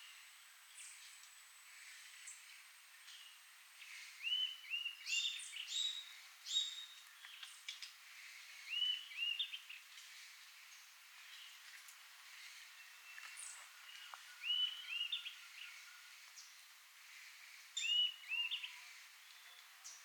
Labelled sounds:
Yungas Tyrannulet (Phyllomyias weedeni)